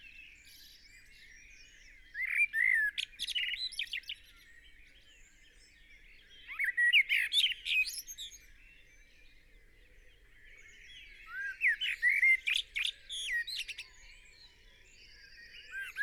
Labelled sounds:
Common Blackbird (Turdus merula)
- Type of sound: song